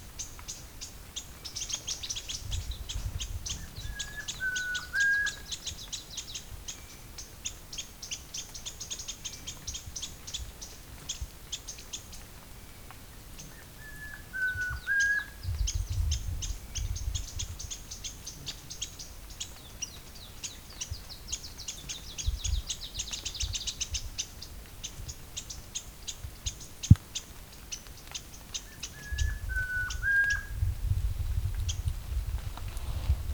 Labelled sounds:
Chestnut-crowned Antpitta (Grallaria ruficapilla)
- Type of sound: song